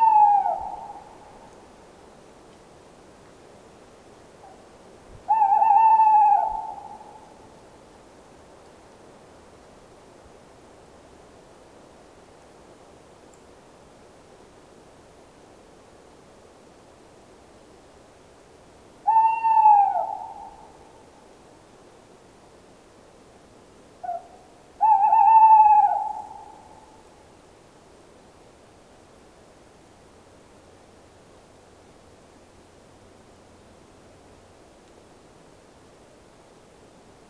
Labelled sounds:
Tawny Owl (Strix aluco)